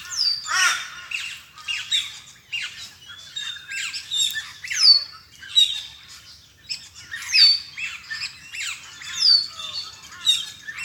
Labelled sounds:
Australasian Figbird (Sphecotheres vieilloti)
- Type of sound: song